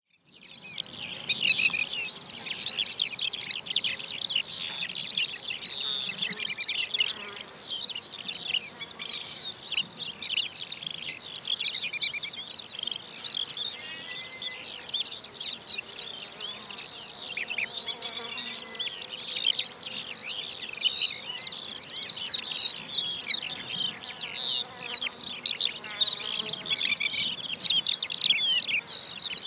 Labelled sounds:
Eurasian Skylark (Alauda arvensis)
- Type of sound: song
- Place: Waterhouse Conservation Area, Tasmania, Australia
- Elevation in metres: 10
- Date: 2020-11-18 12:30